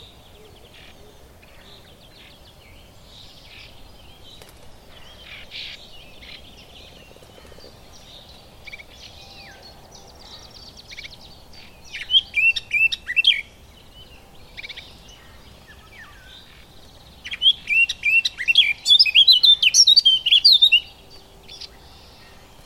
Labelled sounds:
Eurasian Blackcap (Sylvia atricapilla)
- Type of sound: song